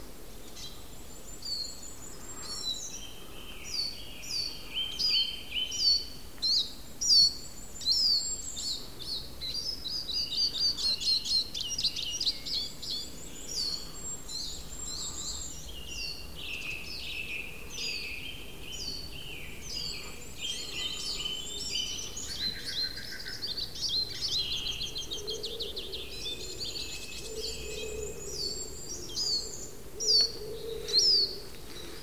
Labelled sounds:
Eurasian Siskin (Spinus spinus)
- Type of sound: call, song, display song
- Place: Daviot Woods, Highland Council, Scotland, United Kingdom
- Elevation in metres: 220
- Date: 2020-05-26 20:00